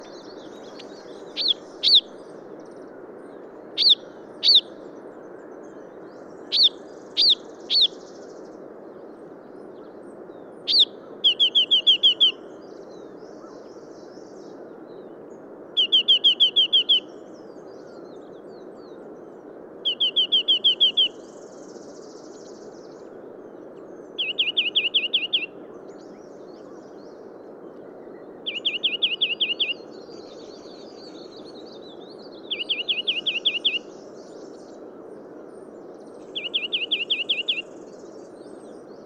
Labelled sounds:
White-tailed Nuthatch (Sitta himalayensis)
- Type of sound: call, song
- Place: Chomrong, Nepal
- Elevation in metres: 2100
- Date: 2011-03-22 07:00
- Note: Singing from prominent perch on top of a tall tree stump. First calls, then song. After three song strophes changes to a different song type